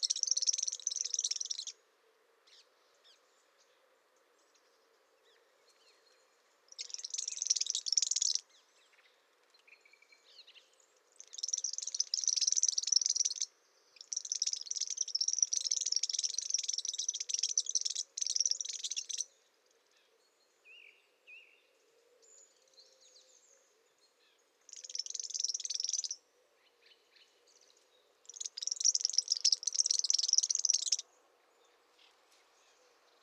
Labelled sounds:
Common Grasshopper Warbler (Locustella naevia)
- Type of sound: subsong